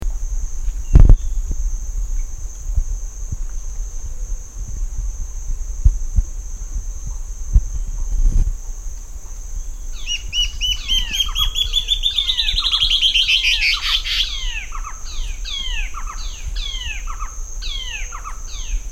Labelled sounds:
Band-tailed Antbird (Hypocnemoides maculicauda)
- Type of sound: call
- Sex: male
- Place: Estação de Pesquisa do Canguçu - Pium - Tocantins State, Brazil
- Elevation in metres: 180
- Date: 2009-11-06 09:00